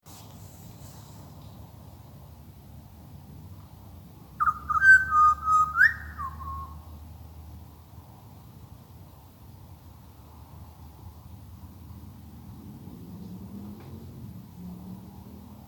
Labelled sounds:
Pied Butcherbird (Cracticus nigrogularis)
- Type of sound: dawn song
- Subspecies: nigrogularis
- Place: Aspley, Brisbane City, Queensland, Australia
- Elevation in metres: 30
- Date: 2020-09-15 04:09